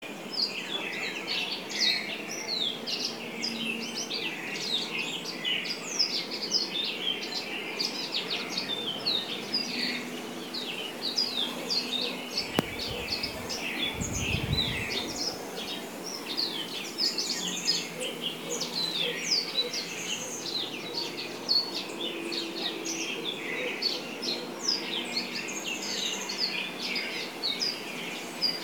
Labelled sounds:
Yellow-fronted Canary (Crithagra mozambica)
- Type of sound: song
- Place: Port Louis, Port Louis, Port Louis, Mauritius
- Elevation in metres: 280
- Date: 2014-01-11 07:00